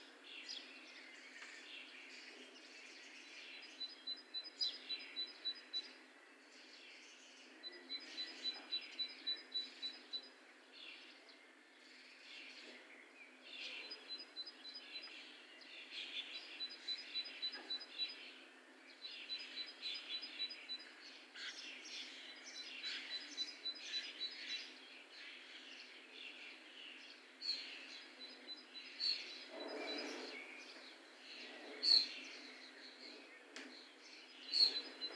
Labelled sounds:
Great Tit (Parus major)
- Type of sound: song